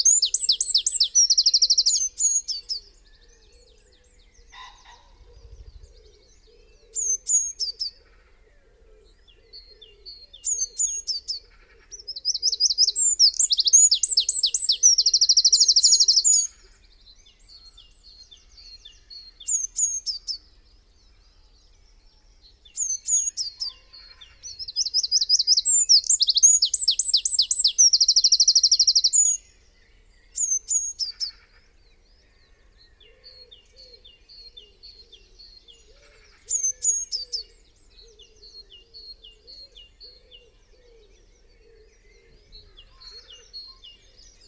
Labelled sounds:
Eurasian Blue Tit (Cyanistes caeruleus)
- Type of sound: call
- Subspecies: obscurus
- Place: Great Britain (near Helperthorpe), North Yorkshire, England, United Kingdom
- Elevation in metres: 80
- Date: 2019-03-25 05:31
- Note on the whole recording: Blue tit call ... not filtered ... lavalier mic clipped to bush ... background noise